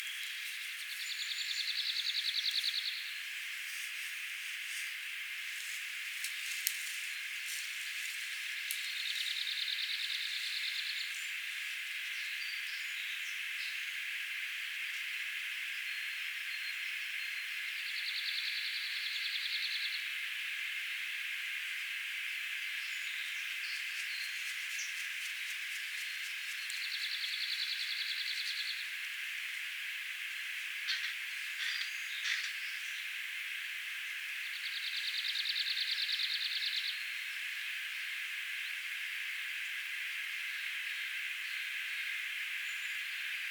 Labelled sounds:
Arctic Warbler (Phylloscopus borealis)
- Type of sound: song
- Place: Rechka Mishiha village at Baikal Ringing Station, Tankhoy, Irkutsk, Russian Federation
- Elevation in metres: 461
- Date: 2018-05-26 05:47